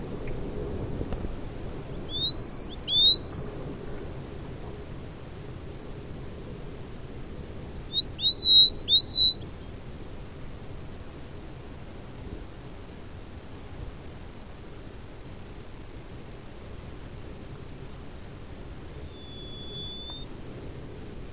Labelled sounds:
Short-clawed Lark (Certhilauda chuana)
- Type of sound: flight call, song
- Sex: male
- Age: adult
- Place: Polokwane Local Municipality (near Ga-Matamanyane), Central, Limpopo, South Africa
- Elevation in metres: 1200
- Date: 2020-11-07 08:00
- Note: Two territorial song phrases followed by a single syllabled flight song note at the end of a display flight